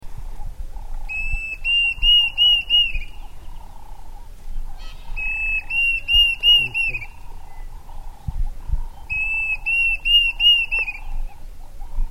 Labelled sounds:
Diederik Cuckoo (Chrysococcyx caprius)
- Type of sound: call
- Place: Rooibank, Namibia
- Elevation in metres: 130
- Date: 2009-11-12 07:05